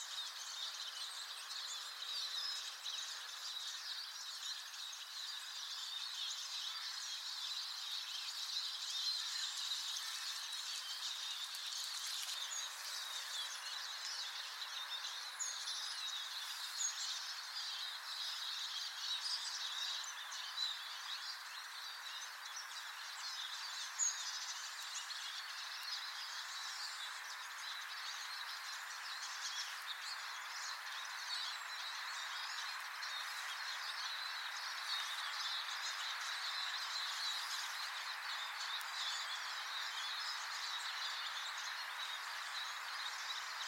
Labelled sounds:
Eurasian Siskin (Spinus spinus)
- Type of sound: song